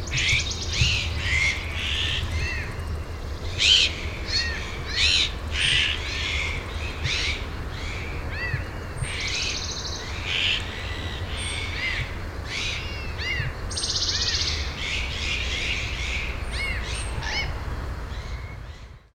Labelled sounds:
Iberian Magpie (Cyanopica cooki)
- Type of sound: call